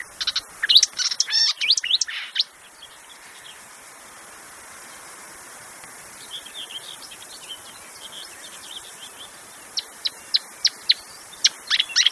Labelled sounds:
Marsh Warbler (Acrocephalus palustris)
- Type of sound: song